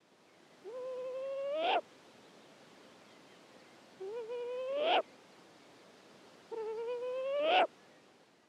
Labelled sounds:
Short-eared Owl (Asio flammeus)
- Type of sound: call
- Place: Kielder Forest, Northumberland, England, United Kingdom
- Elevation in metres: 200
- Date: 1990-06-10 05:30